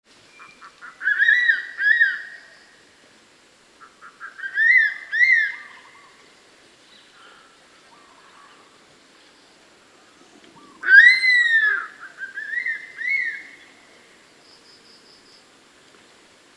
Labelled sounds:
Crested Serpent Eagle (Spilornis cheela)
- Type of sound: call
- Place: Prey Veng, Preah Vihear, Cambodia
- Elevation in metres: 90
- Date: 2012-12-26 13:33